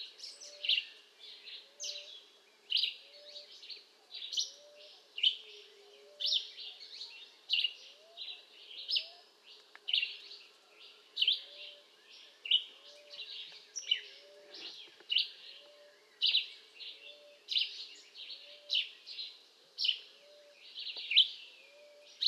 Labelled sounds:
Yellow-green Vireo (Vireo flavoviridis)
- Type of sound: song